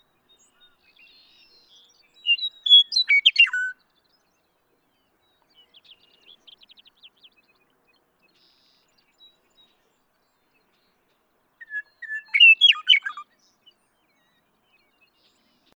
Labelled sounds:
Western Meadowlark (Sturnella neglecta)
- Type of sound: song